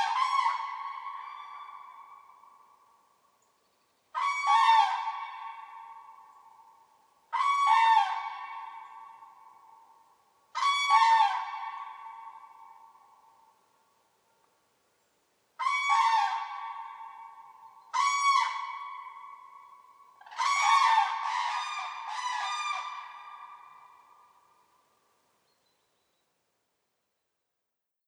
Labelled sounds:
Common Crane (Grus grus)
- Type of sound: call